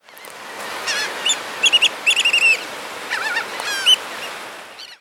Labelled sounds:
American Oystercatcher (Haematopus palliatus)
- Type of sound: call
- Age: adult
- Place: St. Bernard Parish, Louisiana, United States
- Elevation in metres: 0
- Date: 2022-05-16 11:24
- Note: "peep" and short version of "pitti-weew" calls from bird on shoreline of small, marsh island ringed by shell rake. Cut from passive recording made with Zoom H4n Pro and EM272 clippy mic, normalized to -3 dB peaks, w/ 1000 Hz high pass filter